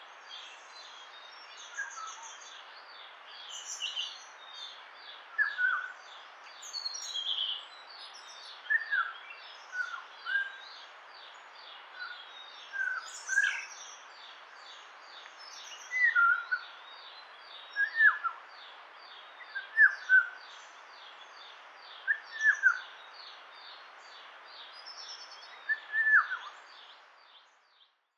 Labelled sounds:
Maroon Oriole (Oriolus traillii)
- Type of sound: song